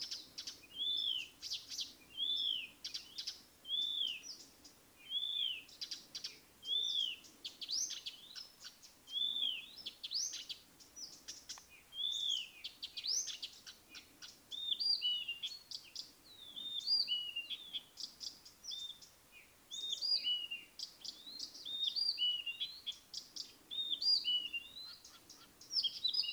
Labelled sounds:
Blyth's Reed Warbler (Acrocephalus dumetorum)
- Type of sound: song